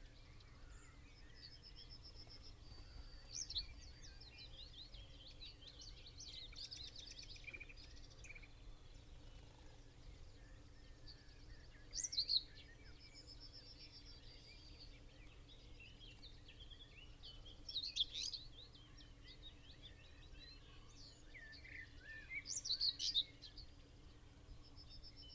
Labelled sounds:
Common Whitethroat (Curruca communis)
- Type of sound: song